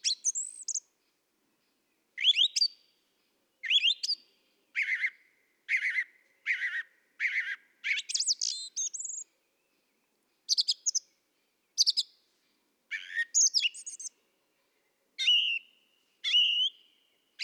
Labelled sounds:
Song Thrush (Turdus philomelos)
- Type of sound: song